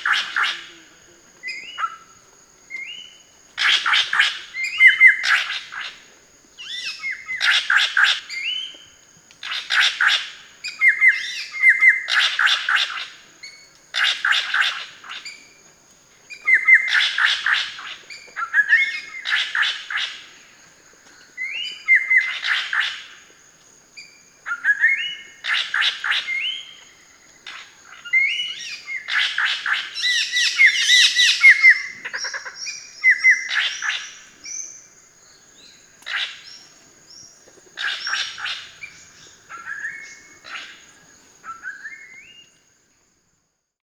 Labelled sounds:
Greater Racket-tailed Drongo (Dicrurus paradiseus)
- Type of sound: call